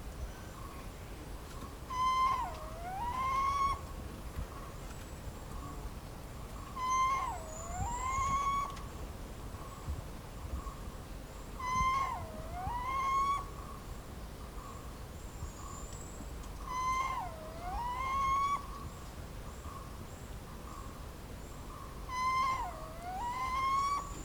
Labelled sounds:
Schneider's Pitta (Hydrornis schneideri)
- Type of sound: call